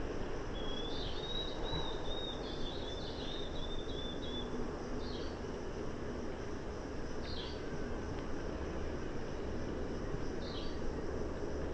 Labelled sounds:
Northern Beardless Tyrannulet (Camptostoma imberbe)
- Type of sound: song
- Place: Chemuyil predio el venado Tulum, Quintana Roo, Mexico
- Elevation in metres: 10
- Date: 2018-06-26 08:30